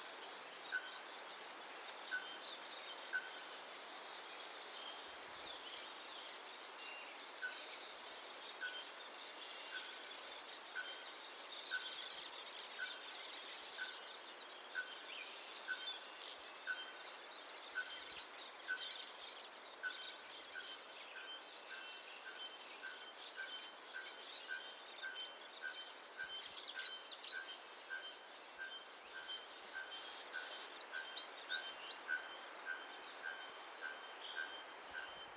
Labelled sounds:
Rufous-tailed Antbird (Drymophila genei)
- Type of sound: song